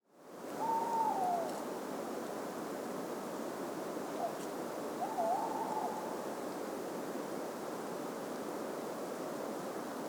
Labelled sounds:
Tawny Owl (Strix aluco)
- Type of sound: song
- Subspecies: willkonskii
- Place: Makarud, Mazandaran Province, Iran
- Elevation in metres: 1400
- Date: 2022-04-18 23:30